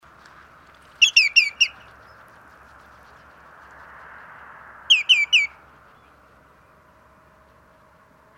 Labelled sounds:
Common Greenshank (Tringa nebularia)
- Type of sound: flight call
- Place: Delta de l'Ebre, El Montsià, Catalunya, Spain
- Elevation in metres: 0
- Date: 2019-02-08 12:30